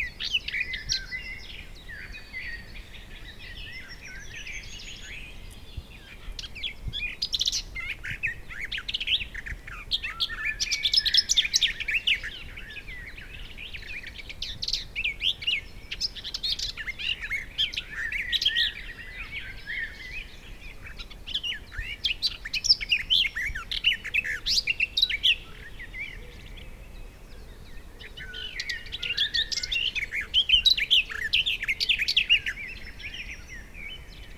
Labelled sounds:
Garden Warbler (Sylvia borin)
- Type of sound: song